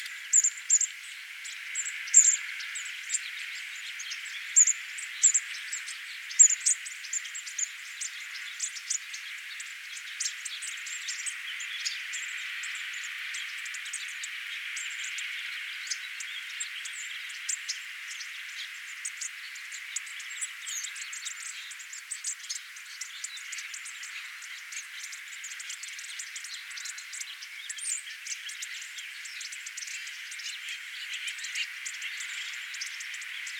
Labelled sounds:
American Bushtit (Psaltriparus minimus)
- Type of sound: call
- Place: Parque Ecológico Cañon de Doña Petra, Ensenada, Baja California, Mexico
- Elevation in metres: 50
- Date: 2017-11-18 11:30
- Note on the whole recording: High Pass Filter (2000 Hz 36dB) +Normalized with Audacity. In background: Melanerpes formicivorus, Zonotrichia leucophrys, Setophaga coronata, Mimus polyglottos, Aphelocoma californica